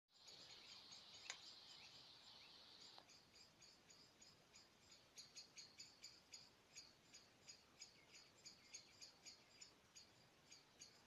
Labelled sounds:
Common Blackbird (Turdus merula)
- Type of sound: alarm call, call
- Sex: female, male
- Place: Saint-Quay-Portrieux, Côtes-d'Armor, Bretagne, France
- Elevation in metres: 40
- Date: 2017-05-02 21:31
- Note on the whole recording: (aussi) Grive musicienne (Turdus philomelos) · song